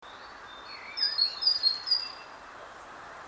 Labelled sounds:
Great Tit (Parus major)
- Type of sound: song
- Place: Königstuhl Heidelberg, Germany
- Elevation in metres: 550
- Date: 2018-05-13 12:42